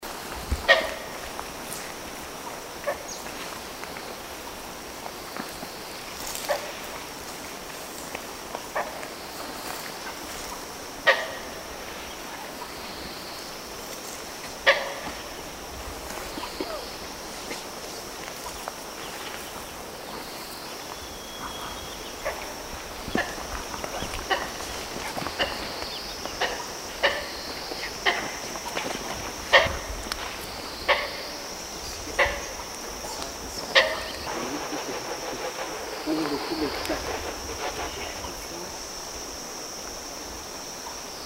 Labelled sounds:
Rufous-necked Hornbill (Aceros nipalensis)
- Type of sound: call
- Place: Zhemgang, Bhutan
- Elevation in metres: 1900
- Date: 2012-11-10 15:30
- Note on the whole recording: Male and female seen here flying from perch to perch